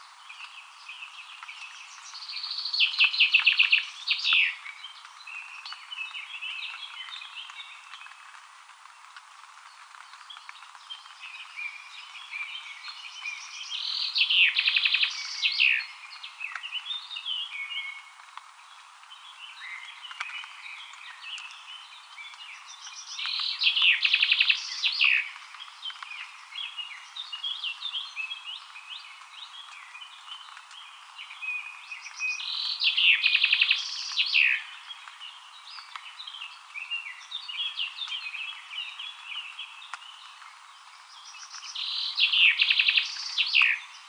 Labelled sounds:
Common Chaffinch (Fringilla coelebs)
- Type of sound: song